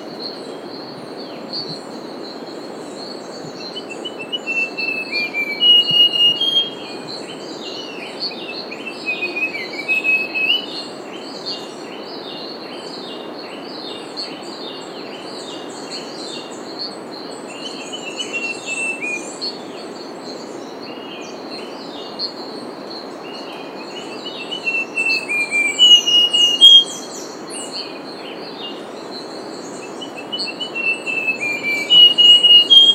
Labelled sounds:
Russet-crowned Warbler (Myiothlypis coronata)
- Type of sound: song